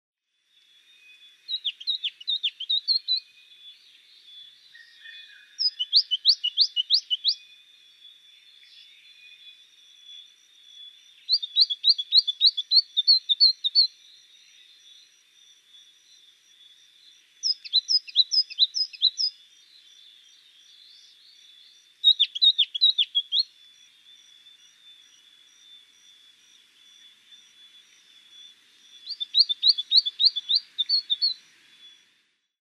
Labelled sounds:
Yellow-throated Woodland Warbler (Phylloscopus ruficapilla)
- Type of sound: song
- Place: Oribi gorge, Kwazulu-Natal, South Africa
- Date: 2014-10-30 17:00